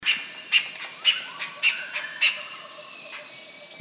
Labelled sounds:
Black-and-red Broadbill (Cymbirhynchus macrorhynchos)
- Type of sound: song
- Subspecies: malaccensis
- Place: Sungai Tahan, Taman Negara National Park, Pahang, Malaysia
- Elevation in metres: 100
- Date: 2014-03-24 07:39
- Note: First note or two of this (presumed) song phrase are missing